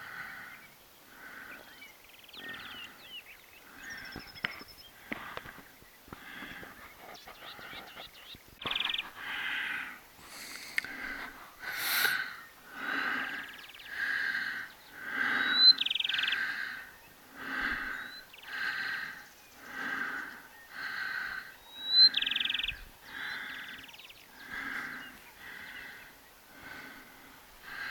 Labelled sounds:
African Rock Pipit (Anthus crenatus)
- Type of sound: song